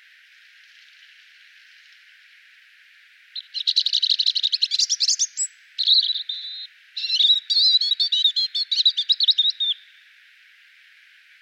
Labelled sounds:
European Robin (Erithacus rubecula)
- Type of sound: song